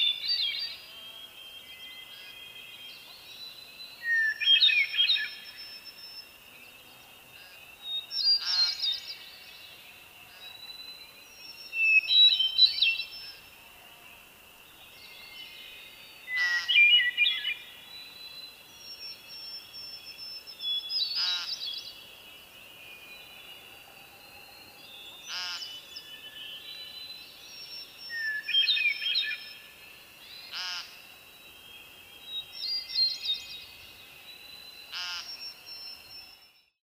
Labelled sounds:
Hermit Thrush (Catharus guttatus)
- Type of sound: song